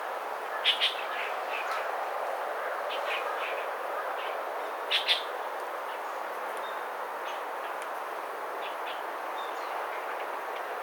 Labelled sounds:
Light-vented Bulbul (Pycnonotus sinensis)